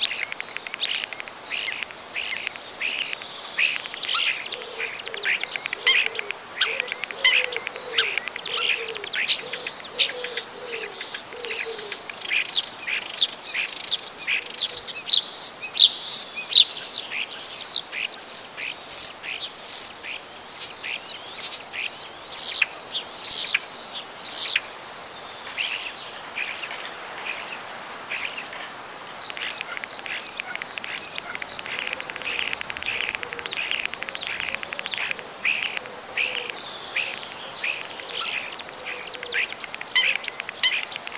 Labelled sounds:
Common Starling (Sturnus vulgaris)
- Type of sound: song